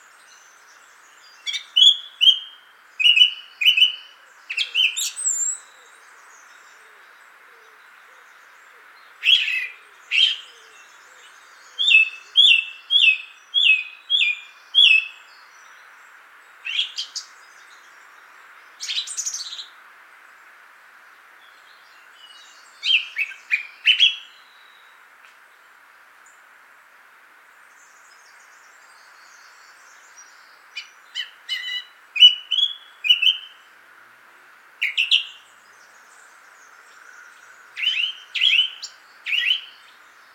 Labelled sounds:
Song Thrush (Turdus philomelos)